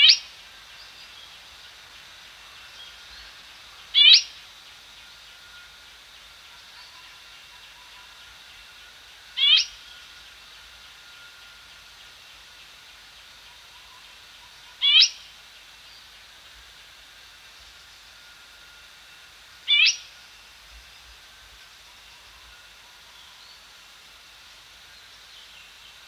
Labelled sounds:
Finsch's Bulbul (Iole finschii)
- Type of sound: call